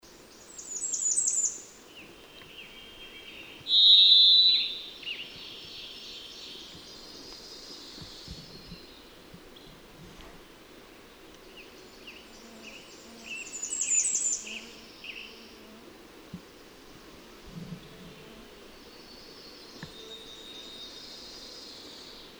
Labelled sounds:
Bay-breasted Warbler (Setophaga castanea)
- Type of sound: song
- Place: Beaver Lake Recreation Site, Liard Highway Km 10, British Columbia, Canada
- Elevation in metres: 550
- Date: 2014-06-16 04:38
- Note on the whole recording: After forum discussion 9648 and further checking of recordings, I am re-re-identifying, back to the original idea of Bay-breasted Warbler, with thanks to Andrew Spencer for spotting the mistake and suggesting the solution. We saw Golden-crowned Kinglets in this spot, and this vocalization is similar to Golden-crowned Kinglet in note shape, from which I went down the wrong path. This is a known location for Bay-breasted in some years, although we did not actually see the species here